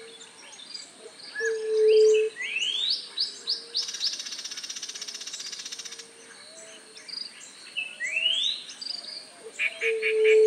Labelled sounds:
White-tipped Dove (Leptotila verreauxi)
- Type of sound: song